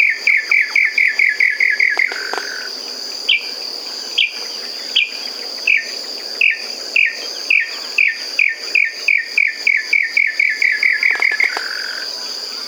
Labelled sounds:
White-winged Swamp Warbler (Bradypterus carpalis)
- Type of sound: song